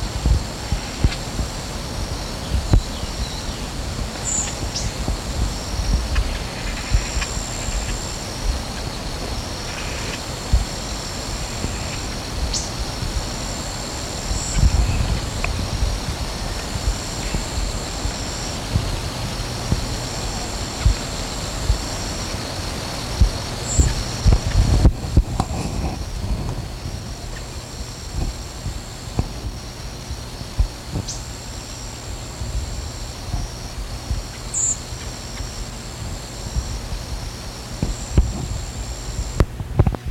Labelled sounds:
Red-eared Parrotfinch (Erythrura coloria)
- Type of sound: call